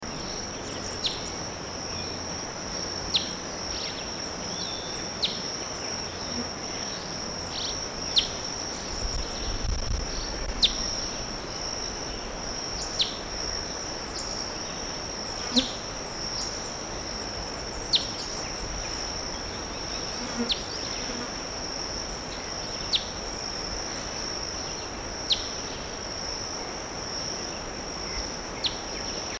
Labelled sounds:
Ruby-crowned Tanager (Tachyphonus coronatus)
- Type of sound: song
- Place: Sao Paulo; Fazenda Capricornia, near Ubatuba, Brazil
- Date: 1997-12-20